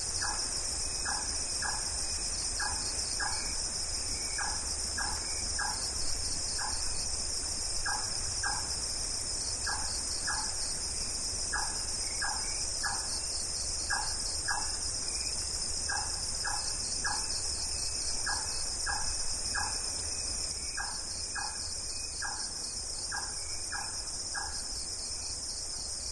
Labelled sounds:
Large-tailed Nightjar (Caprimulgus macrurus)
- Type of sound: song